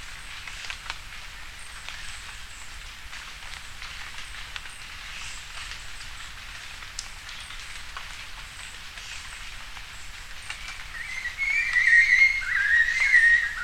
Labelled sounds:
Blue-bellied Parrot (Triclaria malachitacea)
- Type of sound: call